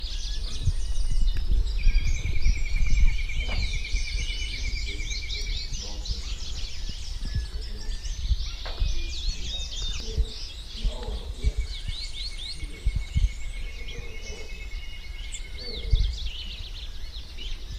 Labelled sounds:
Chestnut Antpitta (Grallaria blakei)
- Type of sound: song
- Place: ACP Abra Patricia-Alto Nieva, San Martín, Peru
- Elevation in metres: 2600
- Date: 2006-09-23 05:30
- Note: Also audible are the people constructing the to-be lodge on the pass! id confirmed by Sjoerd Mayer